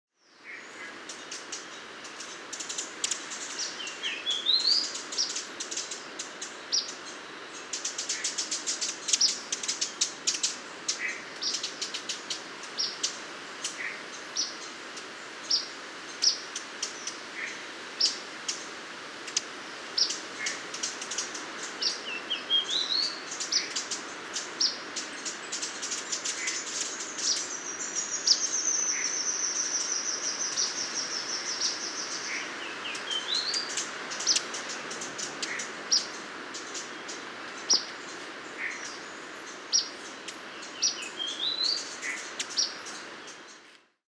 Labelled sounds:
Golden-crowned Warbler (Basileuterus culicivorus)
- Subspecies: godmani